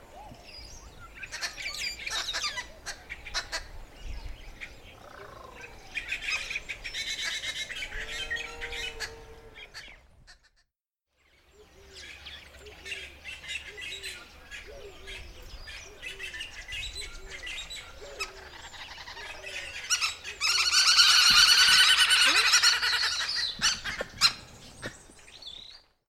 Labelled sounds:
Black-billed Wood Hoopoe (Phoeniculus somaliensis)